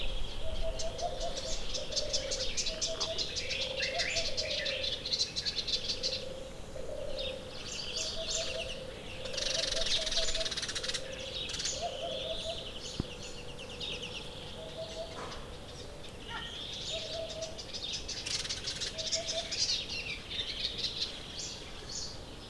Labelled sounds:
Western Olivaceous Warbler (Iduna opaca)
- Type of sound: song
- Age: adult
- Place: Mazzouna, Sidi Bou Zid, Tunisia
- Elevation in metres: 120
- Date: 2013-06-02 07:00
- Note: Not modified. Bou Hedma NP building and its surroundings